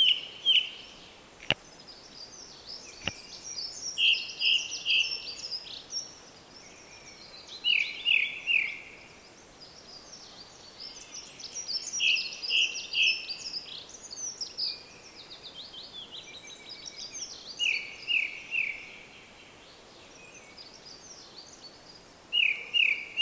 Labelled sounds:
Ring Ouzel (Turdus torquatus)
- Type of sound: song